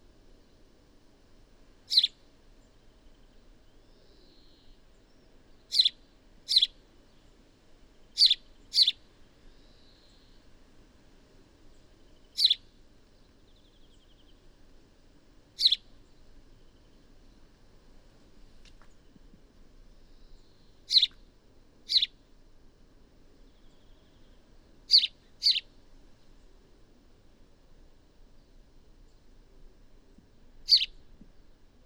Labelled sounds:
House Sparrow (Passer domesticus)
- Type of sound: song